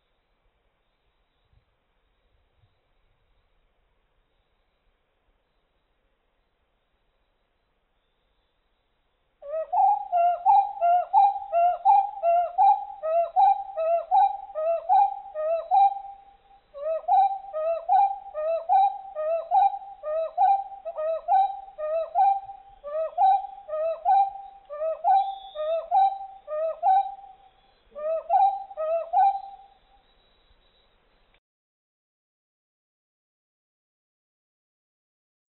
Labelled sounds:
Marbled Wood Quail (Odontophorus gujanensis)